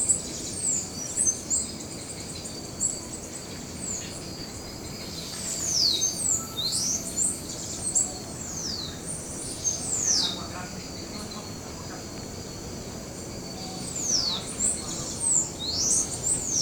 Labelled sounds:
Bananaquit (Coereba flaveola)
- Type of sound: song